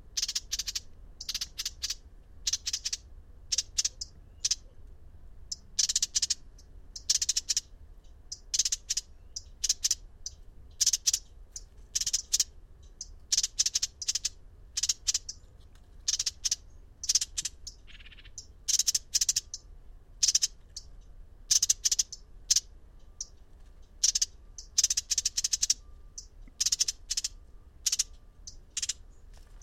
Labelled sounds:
Sinaloa Wren (Thryophilus sinaloa)
- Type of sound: call